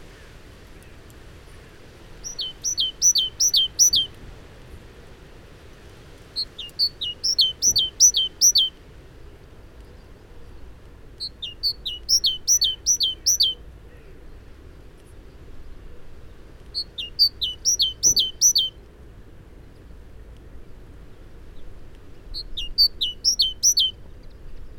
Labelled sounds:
Great Tit (Parus major)